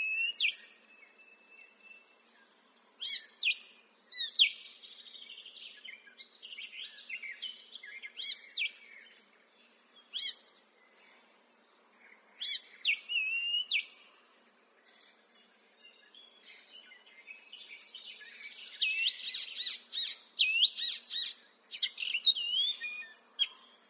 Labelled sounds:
Icterine Warbler (Hippolais icterina)
- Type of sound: song